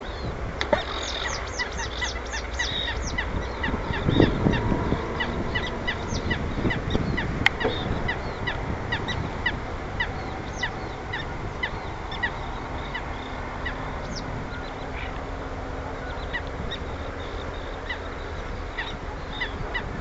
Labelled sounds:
Black-tailed Godwit (Limosa limosa)
- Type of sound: alarm call
- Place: Alatyr, Russian Federation
- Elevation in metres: 130
- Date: 2012-08-05